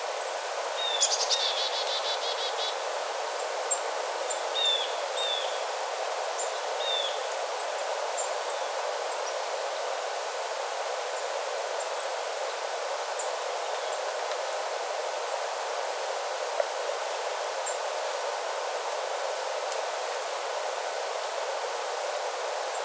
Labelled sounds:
Carolina Chickadee (Poecile carolinensis)
- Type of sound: alarm call
- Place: Julian L. Capik Nature Preserve (near Sayreville), Middlesex County, New Jersey, United States
- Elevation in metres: 10
- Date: 2020-12-04 07:30
- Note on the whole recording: Scotch Pines